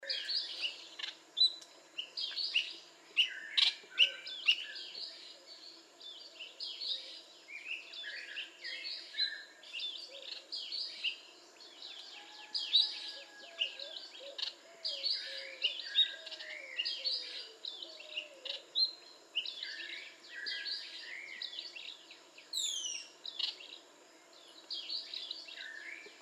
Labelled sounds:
Streak-backed Oriole (Icterus pustulatus)
- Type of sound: call, dawn song
- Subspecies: microstictus
- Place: Parque La Colorada, Álamos, Sonora, Mexico
- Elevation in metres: 400
- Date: 2018-07-25 05:23
- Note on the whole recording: intermittent (not much 1:15 to 1:57) dawn song and calls from a closer and a farther bird